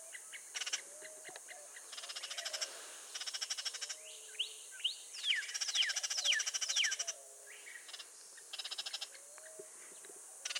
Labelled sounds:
Streak-backed Oriole (Icterus pustulatus)
- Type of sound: call